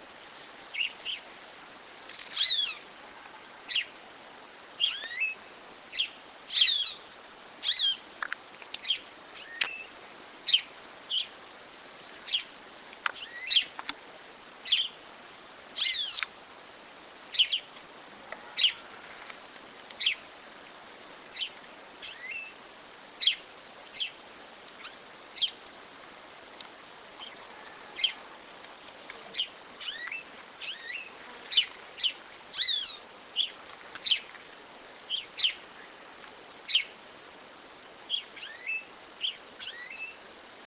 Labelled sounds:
Variable Oriole (Icterus pyrrhopterus)
- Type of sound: imitation